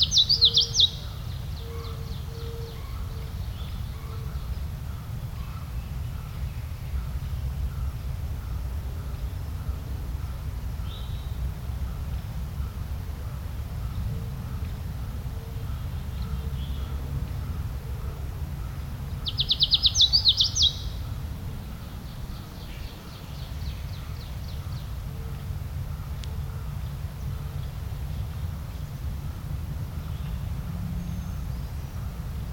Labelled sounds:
Common Yellowthroat (Geothlypis trichas)